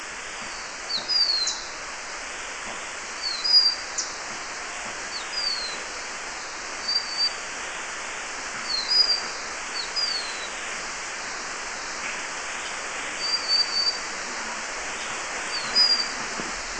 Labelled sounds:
Scrub Euphonia (Euphonia affinis)
- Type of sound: call
- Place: Palenque ruins, Chiapas 50 -, Mexico
- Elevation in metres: 200
- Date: 1998-11-21 07:00